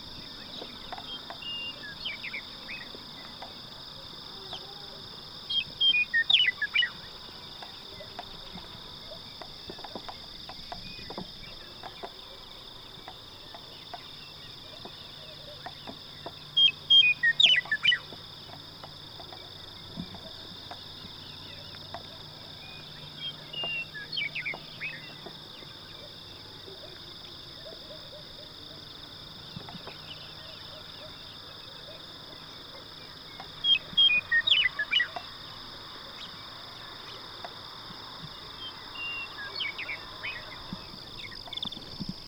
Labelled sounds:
Western Meadowlark (Sturnella neglecta)
- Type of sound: song